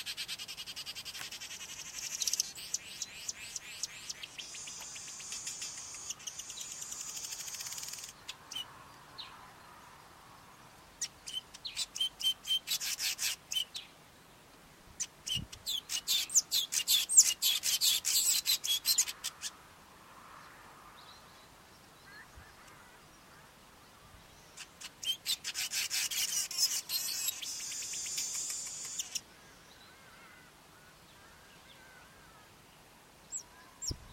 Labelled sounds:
Cape Weaver (Ploceus capensis)
- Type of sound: song